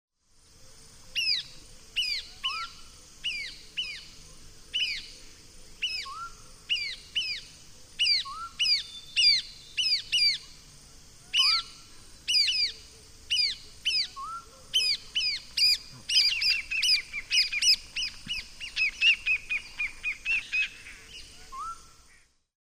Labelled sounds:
Naked-faced Barbet (Gymnobucco calvus)
- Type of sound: call
- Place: Bobiri Butterfly Reserve, Ghana
- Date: 2022-03-12 17:30